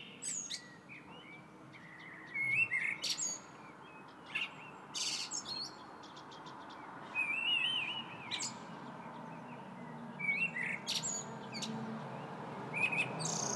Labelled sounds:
Common Blackbird (Turdus merula)
- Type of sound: song